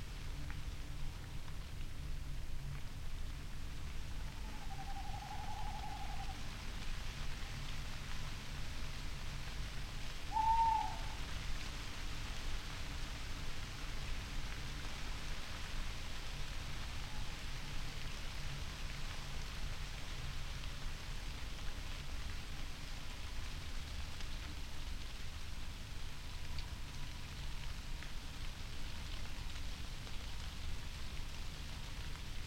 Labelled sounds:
Tawny Owl (Strix aluco)
- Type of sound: call